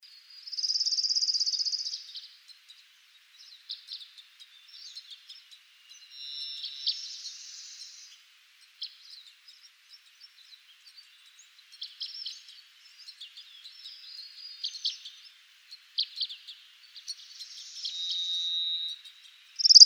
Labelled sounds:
Orange-crowned Warbler (Leiothlypis celata)
- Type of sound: song
- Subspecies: lutescens
- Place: Fish Creek, near Hyder, Alaska, United States
- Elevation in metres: 40
- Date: 2014-06-23 15:27